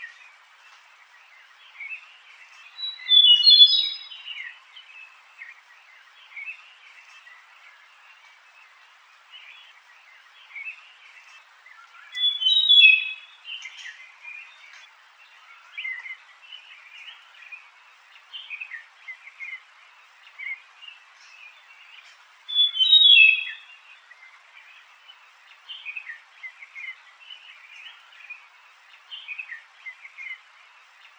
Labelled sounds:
White-tailed Robin (Myiomela leucura)
- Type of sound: song